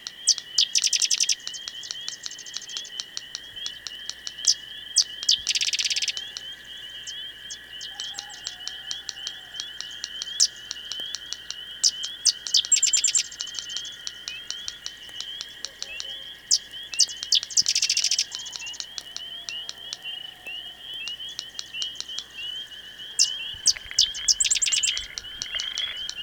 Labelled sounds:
Yellow Rail (Coturnicops noveboracensis)
- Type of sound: call